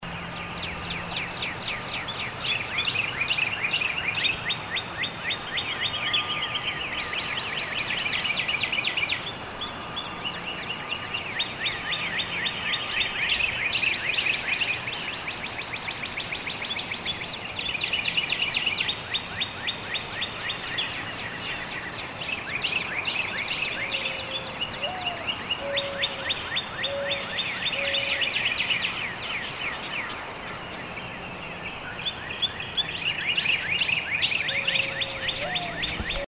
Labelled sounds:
Northern Cardinal (Cardinalis cardinalis)
- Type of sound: song
- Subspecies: floridanus
- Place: Sugarbush Dr, Holiday, Pasco, Florida, United States
- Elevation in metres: 0
- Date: 2013-04-04 08:00
- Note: Several birds singing in an urban neighborhood